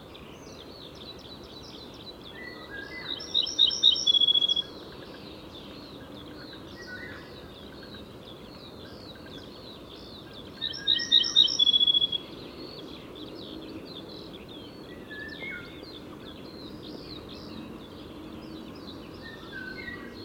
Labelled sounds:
Ortolan Bunting (Emberiza hortulana)
- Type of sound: song